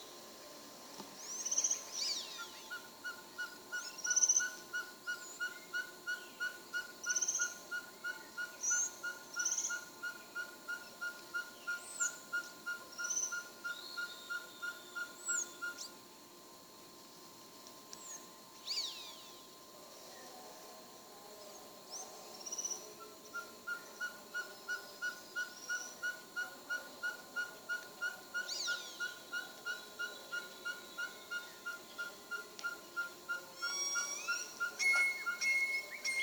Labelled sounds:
Ferruginous Pygmy Owl (Glaucidium brasilianum)
- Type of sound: call